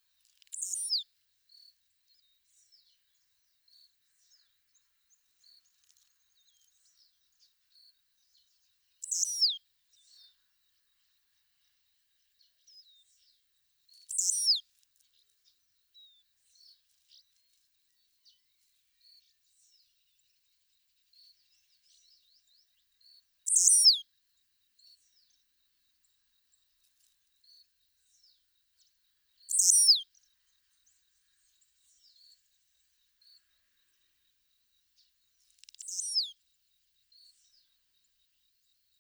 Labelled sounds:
Blue-black Grassquit (Volatinia jacarina)
- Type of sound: song